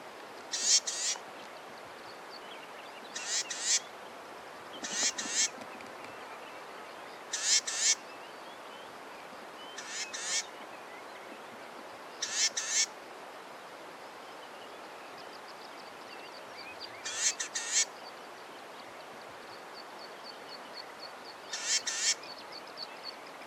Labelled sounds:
Grey-backed Cisticola (Cisticola subruficapilla)
- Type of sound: alarm call
- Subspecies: subruficapilla
- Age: adult
- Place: Aberdeen Plain, Western District, Eastern Cape, South Africa
- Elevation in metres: 500
- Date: 2020-02-09 10:00
- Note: Bird seen and heard making an alarm call and twitching nervously from low bushes in the southern Karoo in mid summer. There may have been a snake in the vicinity